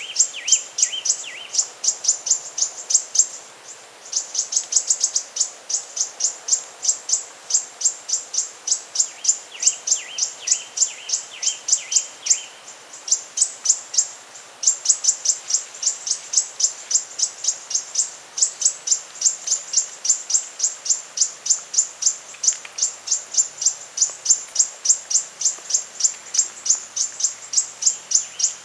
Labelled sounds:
Mrs. Gould's Sunbird (Aethopyga gouldiae)
- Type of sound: call